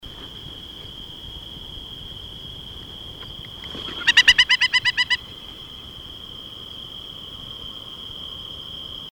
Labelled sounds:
Peruvian Thick-knee (Burhinus superciliaris)
- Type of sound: call
- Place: Guayas: 3 km E Punta Blanca, Ecuador
- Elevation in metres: 50
- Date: 1992-07-20 19:20